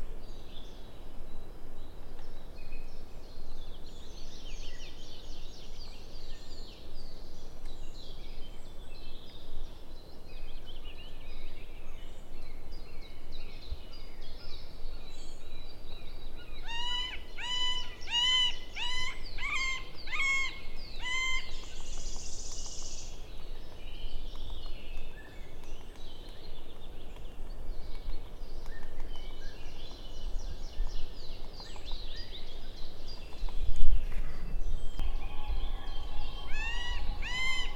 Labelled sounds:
Middle Spotted Woodpecker (Dendrocoptes medius)
- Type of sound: song